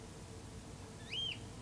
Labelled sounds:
Eurasian Oystercatcher (Haematopus ostralegus)
- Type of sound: nocturnal flight call
- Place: Dompierre-sur-Yon, Vendée, Pays de la Loire, France
- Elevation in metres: 60
- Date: 2020-08-29 03:25